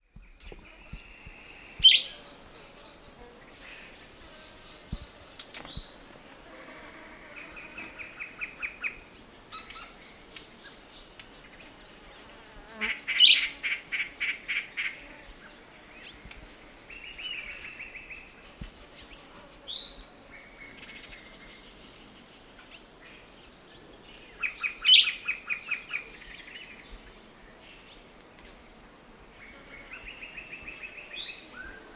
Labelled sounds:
Yellow-green Vireo (Vireo flavoviridis)
- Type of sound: song
- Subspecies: flavoviridis
- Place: Arroyo La Ventana, San Pedro de la Cueva, Sonora, Mexico
- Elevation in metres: 460
- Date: 2022-07-26 10:47